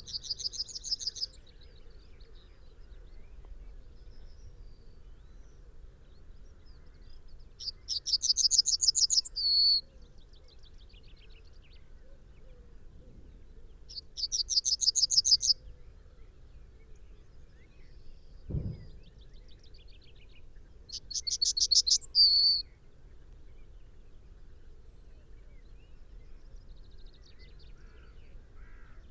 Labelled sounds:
Yellowhammer (Emberiza citrinella)
- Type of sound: song